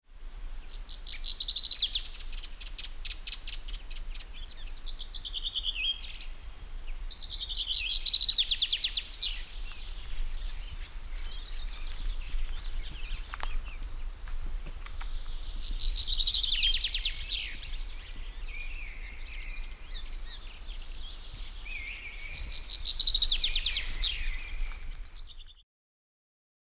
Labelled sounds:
Common Chaffinch (Fringilla coelebs)
- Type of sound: song
- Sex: male
- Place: Gmina Lipowiec Kościelny, mławski, mazowieckie, Poland
- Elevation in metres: 160
- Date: 2017-04-02 12:00